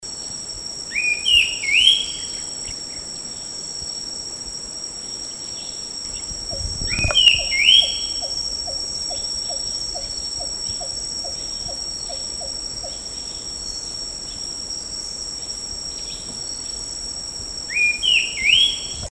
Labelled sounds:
White-chested Babbler (Pellorneum rostratum)
- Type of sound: song
- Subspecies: macropterum
- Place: Tenegang tributary, Lower Kinabatangan River, Sabah, Borneo, Malaysia
- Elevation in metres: 5
- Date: 2009-08-07